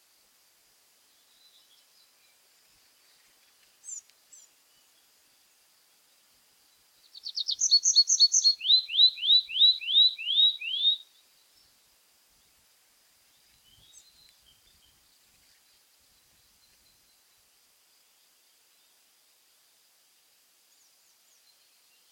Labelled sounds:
Semicollared Flycatcher (Ficedula semitorquata)
- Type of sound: song